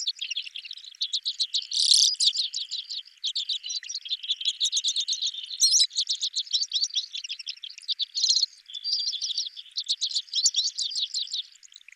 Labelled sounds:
Common Redpoll (Acanthis flammea)